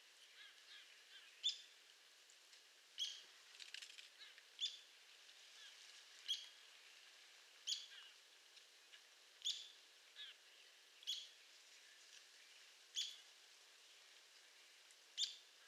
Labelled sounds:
Arizona Woodpecker (Leuconotopicus arizonae)